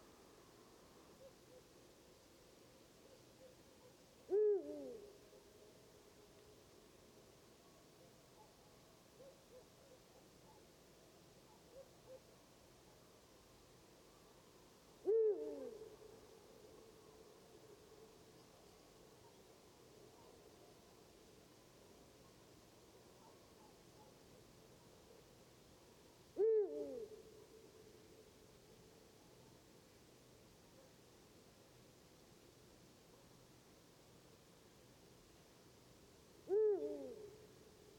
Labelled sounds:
Eurasian Eagle-Owl (Bubo bubo)
- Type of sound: song